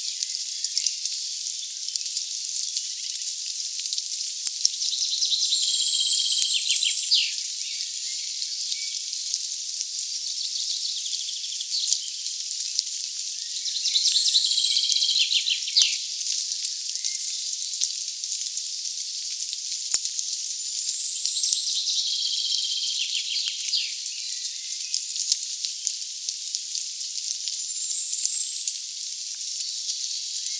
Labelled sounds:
Common Firecrest (Regulus ignicapilla)
- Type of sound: song?/call?